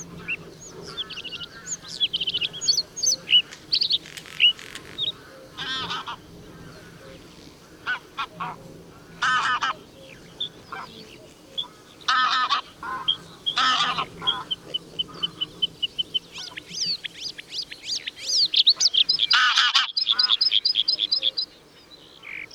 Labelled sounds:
Bluethroat (Luscinia svecica)
- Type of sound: song